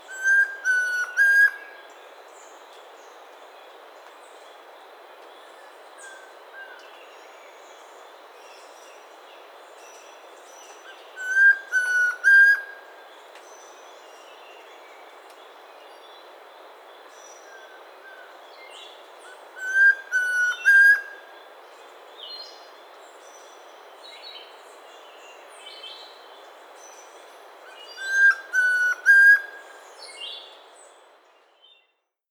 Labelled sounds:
Chestnut-crowned Antpitta (Grallaria ruficapilla)
- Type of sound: song